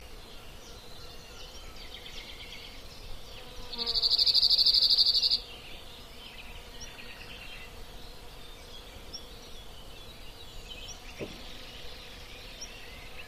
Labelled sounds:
Cirl Bunting (Emberiza cirlus)
- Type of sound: song
- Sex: male
- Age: adult
- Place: Arrondissement de Châtellerault (near Saires), Vienne, Nouvelle-Aquitaine, France
- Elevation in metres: 80
- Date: 2021-05-18 09:30